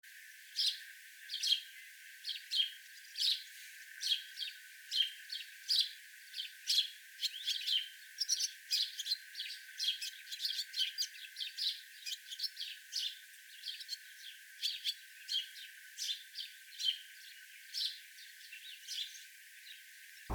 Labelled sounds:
House Sparrow (Passer domesticus)
- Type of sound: call
- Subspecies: bactrianus
- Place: Karaulbazar District, Bukhara Province, Uzbekistan
- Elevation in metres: 220
- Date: 2014-05-08 18:30